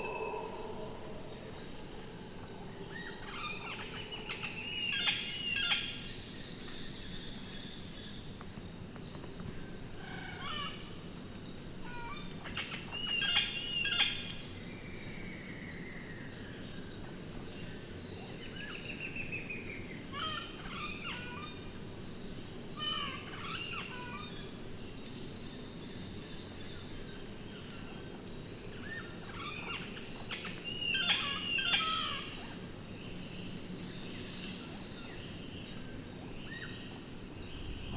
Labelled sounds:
Red-fan Parrot (Deroptyus accipitrinus)